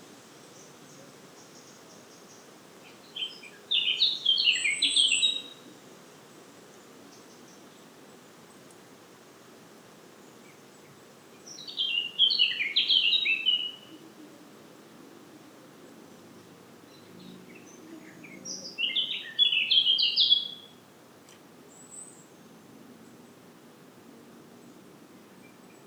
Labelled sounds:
Eurasian Blackcap (Sylvia atricapilla)
- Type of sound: song